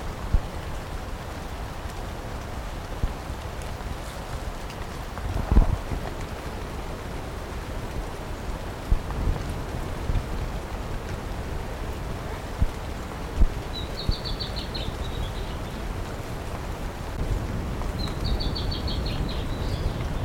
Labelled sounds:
Bertoni's Antbird (Drymophila rubricollis)
- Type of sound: Song